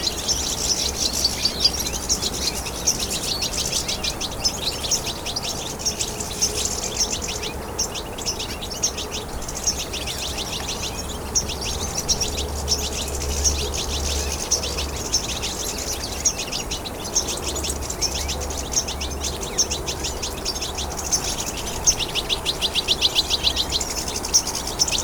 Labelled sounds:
European Goldfinch (Carduelis carduelis)
- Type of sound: call